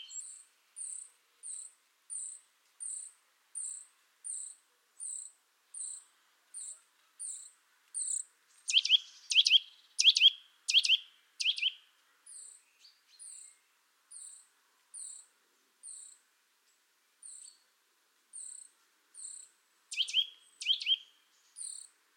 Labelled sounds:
Eurasian Nuthatch (Sitta europaea)